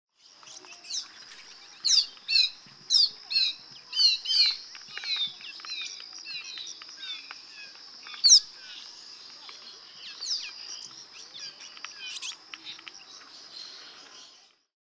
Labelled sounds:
Lesser Striped Swallow (Cecropis abyssinica)
- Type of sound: call
- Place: Chabilikila area, Luapula province, Zambia
- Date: 2016-09-21 06:00